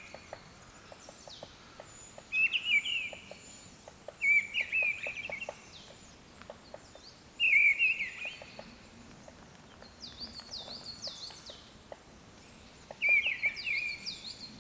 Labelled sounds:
Mistle Thrush (Turdus viscivorus)
- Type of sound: song